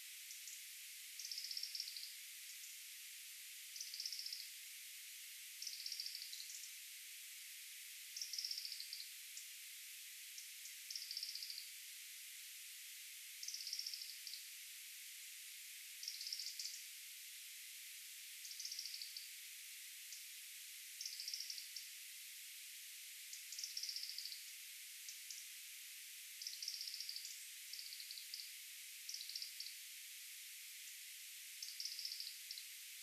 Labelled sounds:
European Robin (Erithacus rubecula)
- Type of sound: call